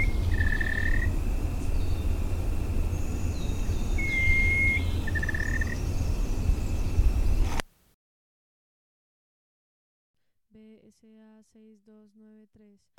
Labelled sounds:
Muisca Antpitta (Grallaria rufula)